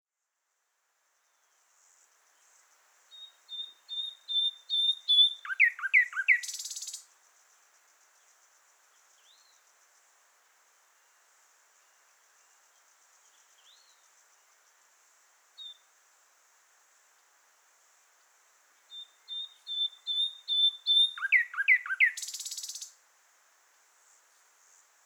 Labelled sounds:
Common Nightingale (Luscinia megarhynchos)
- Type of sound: song
- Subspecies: golzii
- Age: adult
- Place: Miron Camp, Dashmandy, Балҷувон, Вилояти Хатлон, Tajikistan
- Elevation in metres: 2400
- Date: 2022-06-14 06:30